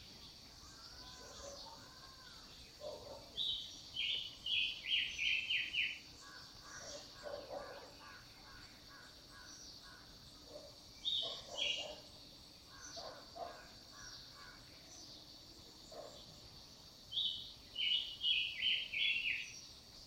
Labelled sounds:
Large-billed Crow (Corvus macrorhynchos)
- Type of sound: call